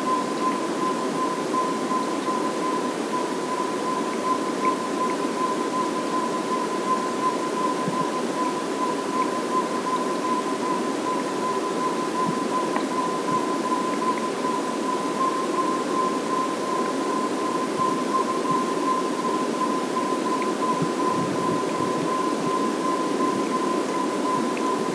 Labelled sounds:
Northern Saw-whet Owl (Aegolius acadicus)
- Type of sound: song